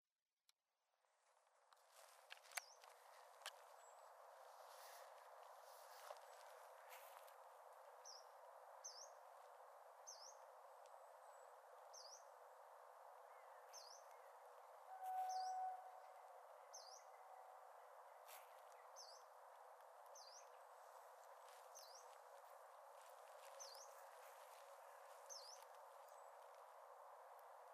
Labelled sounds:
Yellow-browed Warbler (Phylloscopus inornatus)
- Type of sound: call
- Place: Poznań, Poznań, wielkopolskie, Poland
- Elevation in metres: 80
- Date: 2016-10-07 08:30
- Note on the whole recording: The bird did not respond to a vocal stimulus. It started giving calls spontaneously